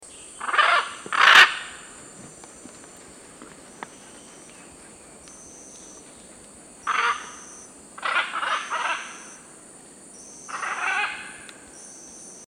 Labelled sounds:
Blue-and-yellow Macaw (Ara ararauna)
- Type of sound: flight call
- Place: Novo Progresso, State of Pará, Brazil
- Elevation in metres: 280
- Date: 2019-06-18 07:00